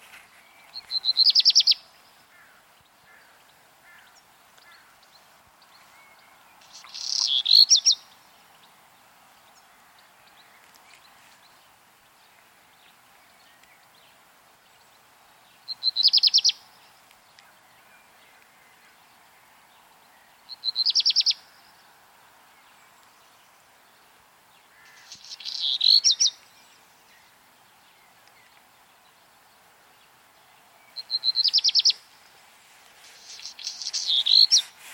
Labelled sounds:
Black Redstart (Phoenicurus ochruros)
- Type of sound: 2. cy male, song
- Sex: male
- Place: Attiswil, Wangen, Bern, Switzerland
- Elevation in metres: 460
- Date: 2015-05-25 07:00